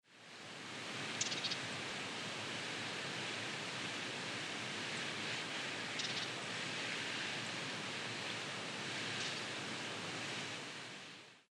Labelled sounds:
Lesser Whitethroat (Curruca curruca)
- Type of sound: call
- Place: Björn, Uppland, Sweden
- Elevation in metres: 50
- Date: 2012-09-30